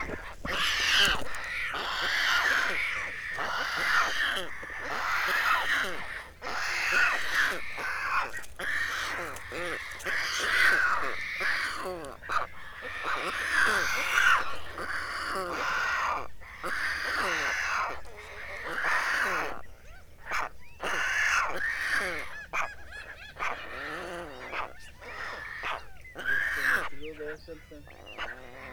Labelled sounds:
Brown Pelican (Pelecanus occidentalis)
- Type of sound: call, hatchling or nestling
- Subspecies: californicus
- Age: nestling
- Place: Topolobampo, Ahome, Sinaloa, Mexico
- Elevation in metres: 40
- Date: 2020-03-27 08:00